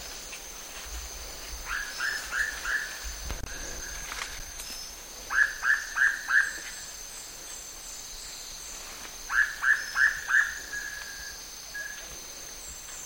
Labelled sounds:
Azure-breasted Pitta (Pitta steerii)
- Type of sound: song
- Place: PICOP, Bislig, Mindanao, Philippines
- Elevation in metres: 160
- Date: 2015-01-24 08:00